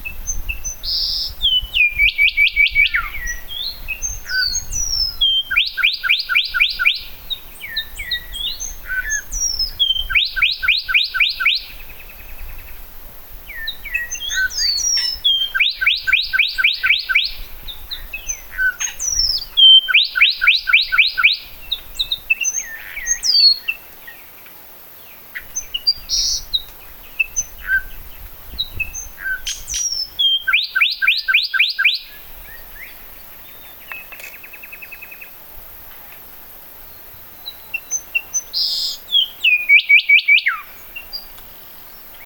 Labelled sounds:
Banded Wren (Thryophilus pleurostictus)